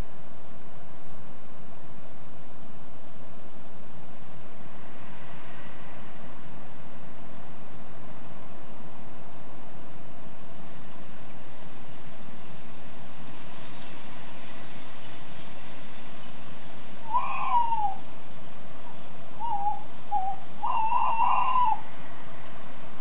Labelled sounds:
Tawny Owl (Strix aluco)